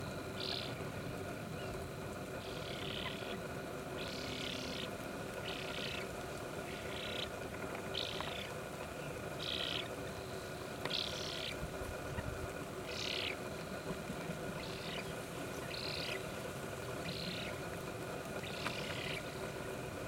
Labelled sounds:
Eurasian Spoonbill (Platalea leucorodia)
- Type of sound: begging call
- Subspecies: leucorodia
- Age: juvenile
- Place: Zevenhoven, Nieuwkoop, South Holland, Netherlands
- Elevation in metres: 0
- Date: 2022-07-31 07:10